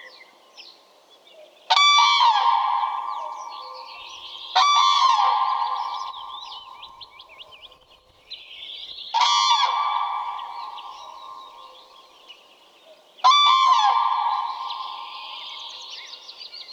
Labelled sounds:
Common Crane (Grus grus)